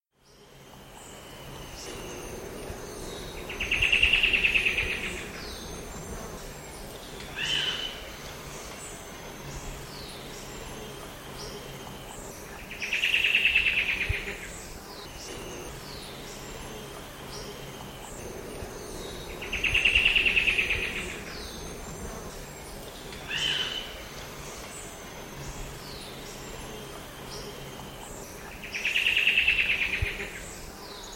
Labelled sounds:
Roraiman Antwren (Herpsilochmus roraimae)
- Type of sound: song
- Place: La Escalera, Bolívar, Venezuela
- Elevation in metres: 1400
- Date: 2015-02-10 00:00